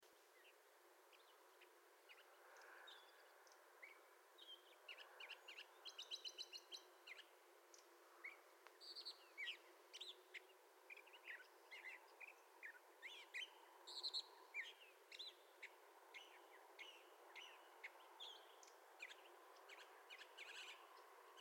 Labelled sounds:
Ocellated Thrasher (Toxostoma ocellatum)
- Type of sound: song
- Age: adult
- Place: Azumbilla, Nicolás Bravo, Puebla, Mexico
- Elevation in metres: 2200
- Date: 2021-12-22 07:30